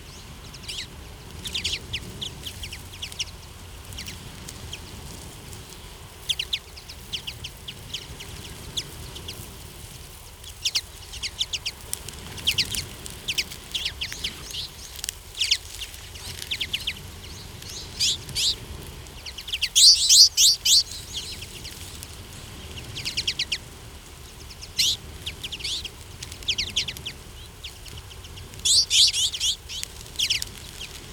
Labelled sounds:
Twite (Linaria flavirostris)
- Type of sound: call